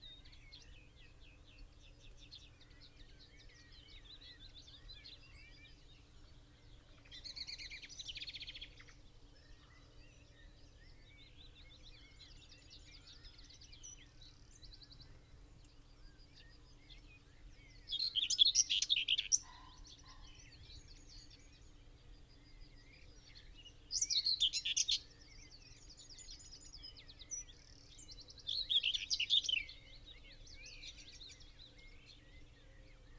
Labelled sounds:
Common Whitethroat (Curruca communis)
- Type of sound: song